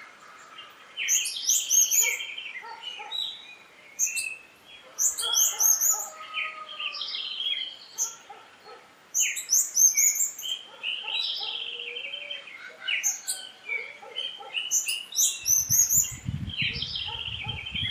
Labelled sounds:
Crowned Slaty Flycatcher (Griseotyrannus aurantioatrocristatus)
- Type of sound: song